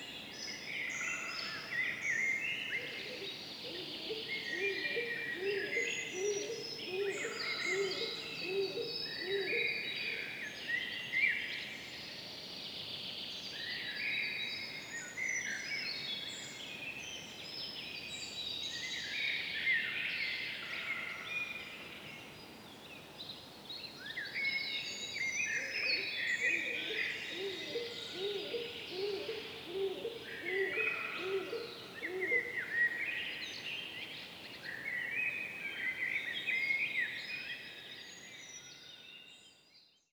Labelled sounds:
Stock Dove (Columba oenas)
- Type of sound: song